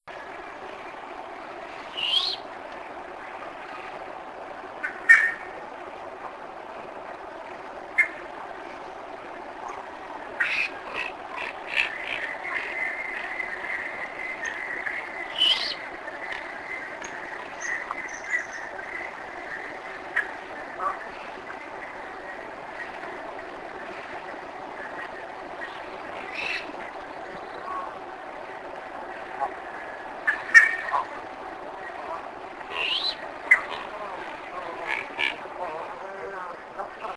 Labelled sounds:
Neotropic Cormorant (Nannopterum brasilianum)
- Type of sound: song
- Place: Los Llanos, Apure, Venezuela
- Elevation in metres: 90
- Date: 2000-03-25 00:00